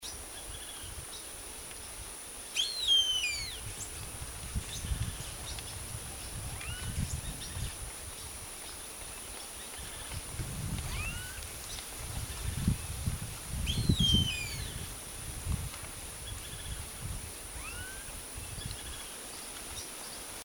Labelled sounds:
Grey-lined Hawk (Buteo nitidus)
- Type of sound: call
- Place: Finca San Jorge, Morelia/Caquetá, Colombia
- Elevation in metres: 240
- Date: 2021-01-31 11:00